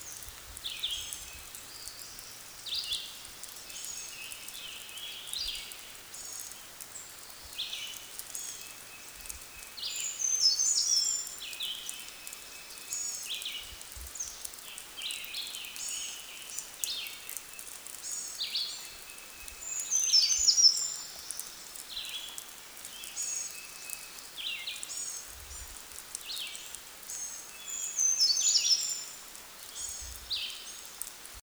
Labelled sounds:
Brown Creeper (Certhia americana)
- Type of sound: song